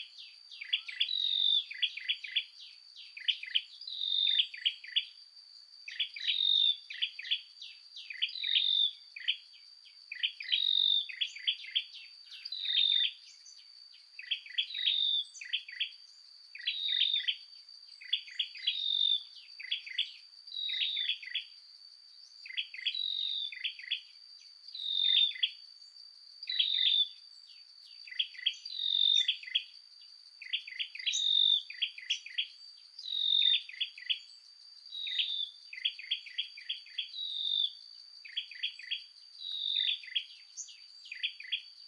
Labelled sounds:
Dark-necked Tailorbird (Orthotomus atrogularis)
- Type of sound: song